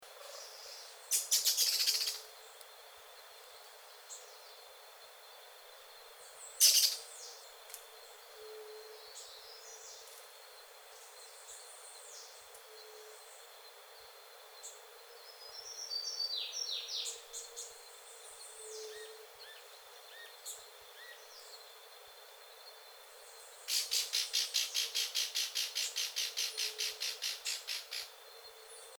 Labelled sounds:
Rufous Gnateater (Conopophaga lineata)
- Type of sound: call
- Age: adult
- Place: Brotas, São Paulo, Brazil
- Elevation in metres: 600
- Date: 2020-07-15 07:00